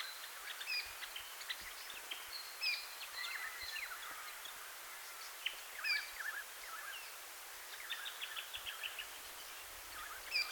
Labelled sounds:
Yellow-faced Honeyeater (Caligavis chrysops)